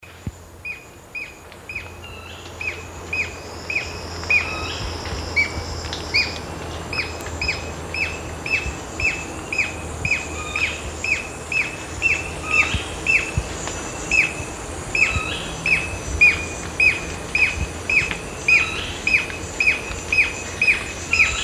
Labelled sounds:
Yellow-billed Jacamar (Galbula albirostris)
- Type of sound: call
- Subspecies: chalcocephala
- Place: Orellana: 'Maxus' road km 37 (27 km SSE Pompeya), Ecuador
- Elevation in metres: 250
- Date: 1994-11-04 8:31